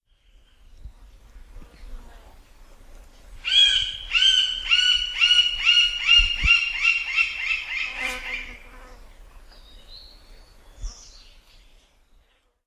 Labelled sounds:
Bay Woodpecker (Blythipicus pyrrhotis)
- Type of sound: song
- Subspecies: pyrrhotis
- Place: Kalaw, Taunggyi, Shan, Myanmar
- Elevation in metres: 1400
- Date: 2012-12-15 14:30